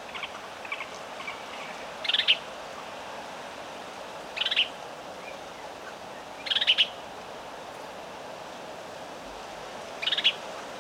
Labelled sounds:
Southern Grey-headed Sparrow (Passer diffusus)
- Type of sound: call